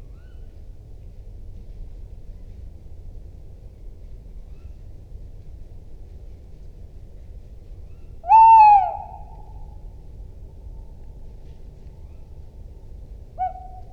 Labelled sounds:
Tawny Owl (Strix aluco)
- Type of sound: song